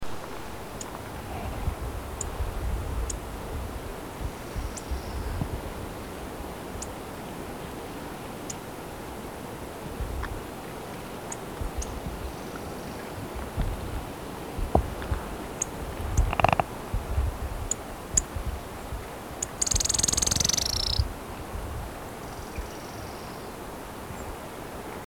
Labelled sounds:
White-browed Tit-Spinetail (Leptasthenura xenothorax)
- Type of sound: call, song
- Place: Mantanay, Cusco, Peru
- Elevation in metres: 3805
- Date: 2003-07-15 10:54
- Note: Same individuals as previous recording